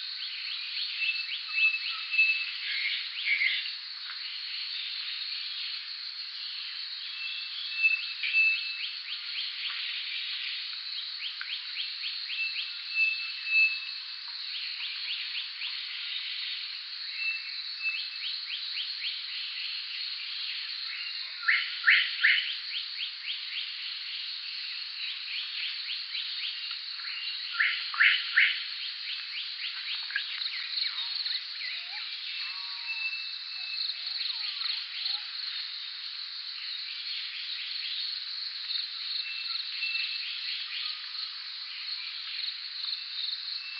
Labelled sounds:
Rusty-breasted Whistler (Pachycephala fulvotincta)
- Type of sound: song